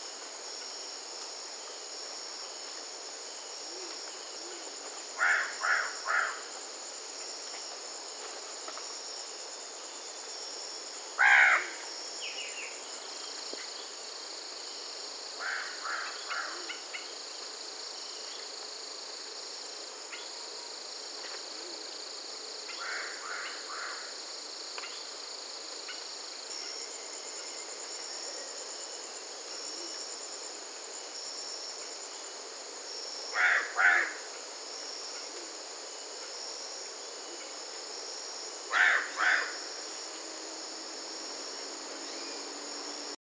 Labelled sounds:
Small Crow (Corvus samarensis)
- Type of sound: call